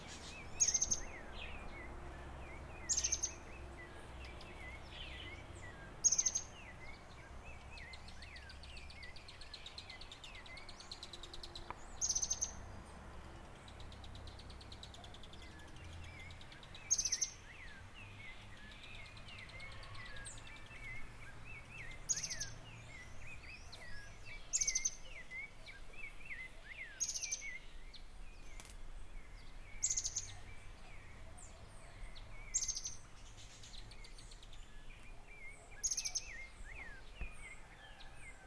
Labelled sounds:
White-crested Tyrannulet (Serpophaga subcristata)
- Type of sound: song
- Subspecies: straminea
- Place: Tijuca, Teresópolis, Rio de Janeiro, Brazil
- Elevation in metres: 900
- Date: 2016-10-29 07:30